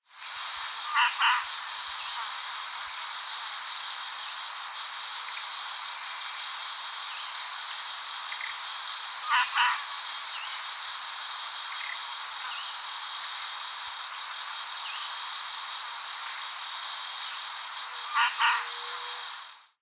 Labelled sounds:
Sulphur-bellied Tyrant-Manakin (Neopelma sulphureiventer)
- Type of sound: song
- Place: Quebrada Upaquihua, San Martín, Peru
- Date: 2008-01-02 11:30
- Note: ID certainty 100%. (Archiv. tape 525 side A track 83 seq. A)